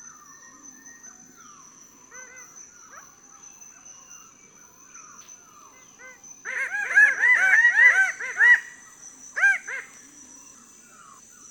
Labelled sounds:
Red Bird-of-paradise (Paradisaea rubra)
- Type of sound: song
- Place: Waigeo, Raja Ampat Islands, West Papua, Indonesia
- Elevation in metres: 750
- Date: 2014-12-28 05:53
- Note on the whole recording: Recorded with Olympus LS14 and Telinga PRO 6. The lek is a little hesitant the first 5-6 minuts. Since arriving a female and the lek becomes more intense. The same recording session as XC214263